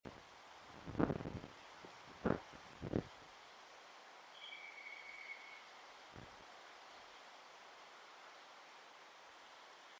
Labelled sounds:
Little Grebe (Tachybaptus ruficollis)
- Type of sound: flight call, nocturnal
- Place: Rödigen (near Lehesten), Thüringen, Germany
- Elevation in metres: 320
- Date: 2019-05-21 02:00